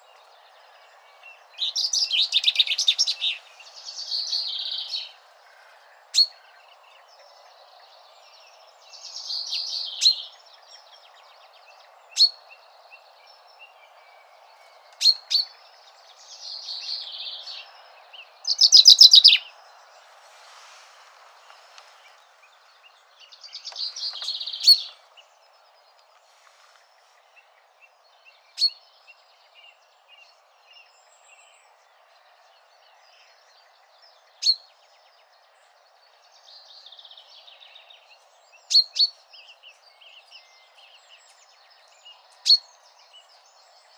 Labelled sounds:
Common Chaffinch (Fringilla coelebs)
- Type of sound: call, song
- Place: Arrondissement de Caen (near Feuguerolles-Bully), Calvados, Normandy, France
- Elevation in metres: 50
- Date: 2024-02-20 09:04